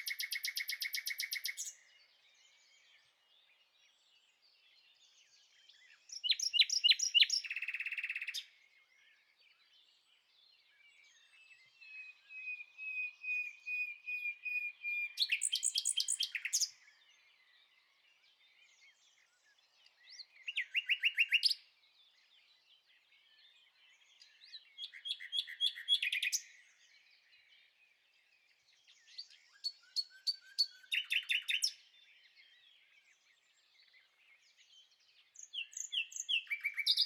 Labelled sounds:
Common Nightingale (Luscinia megarhynchos)
- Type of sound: song